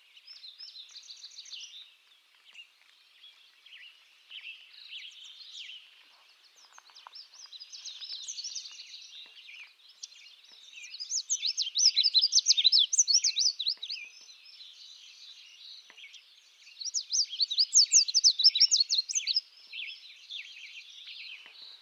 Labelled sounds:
Red-faced Warbler (Cardellina rubrifrons)